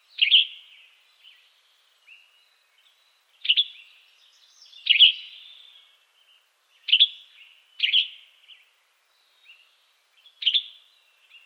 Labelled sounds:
Western Tanager (Piranga ludoviciana)